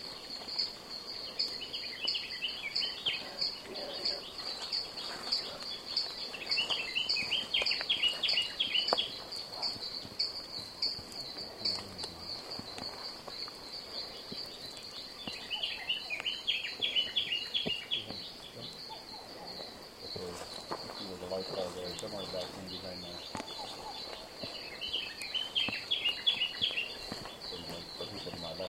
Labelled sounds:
Dark Newtonia (Newtonia amphichroa)
- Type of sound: song